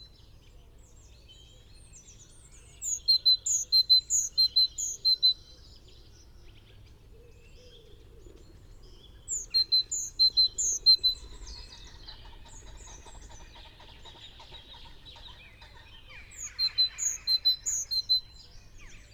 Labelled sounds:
Great Tit (Parus major)
- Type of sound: song